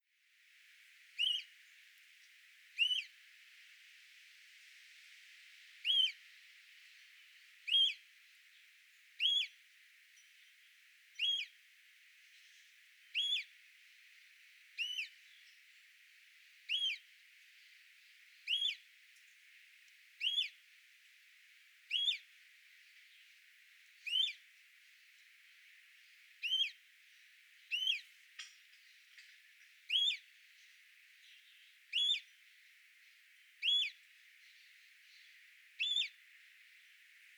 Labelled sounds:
Chilean Elaenia (Elaenia chilensis)
- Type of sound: call
- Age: juvenile
- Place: Plaza Panama, Vitacura, Santiago, Región Metropolitana, Chile
- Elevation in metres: 750
- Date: 2017-02-08 14:30